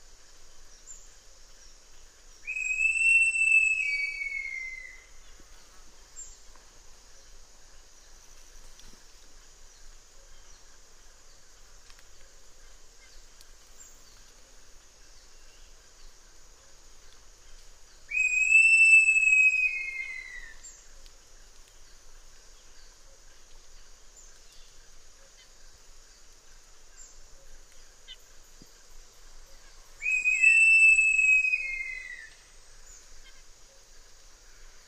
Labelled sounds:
Long-tailed Hawk (Urotriorchis macrourus)
- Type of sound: call